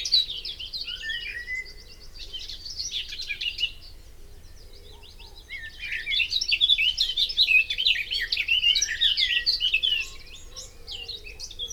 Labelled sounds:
Garden Warbler (Sylvia borin)
- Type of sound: song